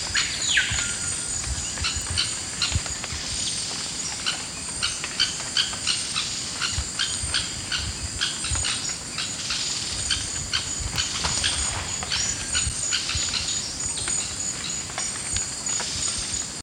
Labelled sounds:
Red-crowned Ant Tanager (Habia rubica)
- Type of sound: call